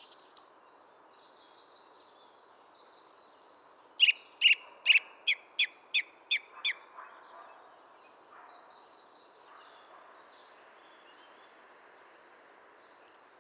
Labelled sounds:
Song Thrush (Turdus philomelos)
- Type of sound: song